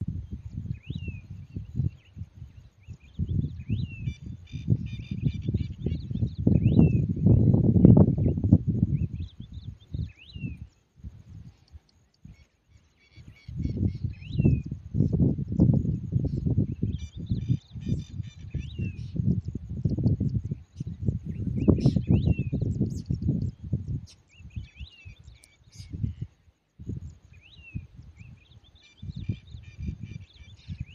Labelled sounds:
Yellow-throated Longclaw (Macronyx croceus)
- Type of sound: song
- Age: adult
- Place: Seronera, Serengeti, Mara Region, Tanzania
- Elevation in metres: 1500
- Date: 2022-12-06 16:33
- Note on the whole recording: at first bird was seen singing on the ground and then fly to the nearby trees,coqui francolin heard in the recording